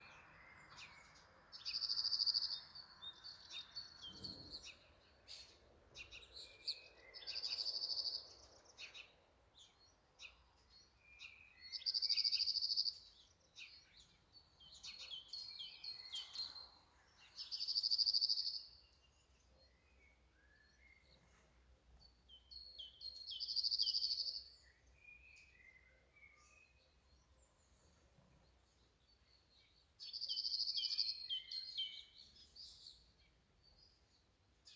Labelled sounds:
Cirl Bunting (Emberiza cirlus)
- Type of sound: song
- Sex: male
- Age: adult
- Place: San Giovanni in Fiore (near Germano), Province of Cosenza, Calabria, Italy
- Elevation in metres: 1200
- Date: 2022-04-20 19:37